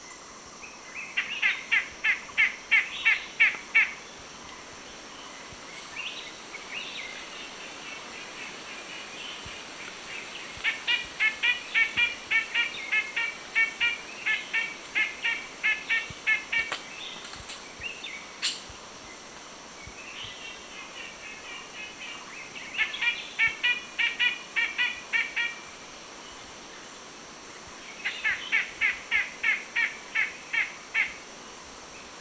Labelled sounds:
White-throated Bulbul (Alophoixus flaveolus)
- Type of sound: call
- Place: Tambon Mae Tho, Amphoe Mueang Tak, Chang Wat Tak, Thailand
- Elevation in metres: 950
- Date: 2014-03-08 09:15
- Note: Two birds along steep trail to Ton Krabak Yai, through tall primary forest with bamboo